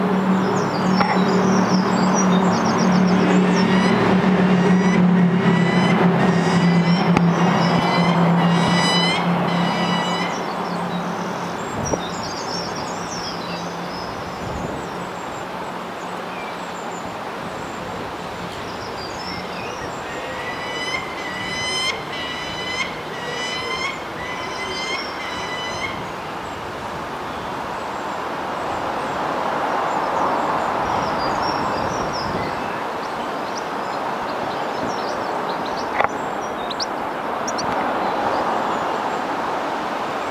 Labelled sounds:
Peregrine Falcon (Falco peregrinus)
- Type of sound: call
- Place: Co. Cork, Ireland
- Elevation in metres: 20
- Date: 2017-04-06 14:30
- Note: Adult bird calling shortly after returning to a nest site. Location not given to protect the birds